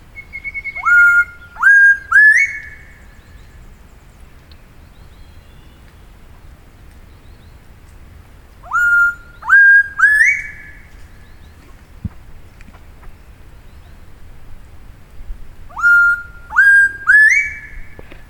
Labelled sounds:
Spotted Laughingthrush (Ianthocincla ocellata)
- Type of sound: song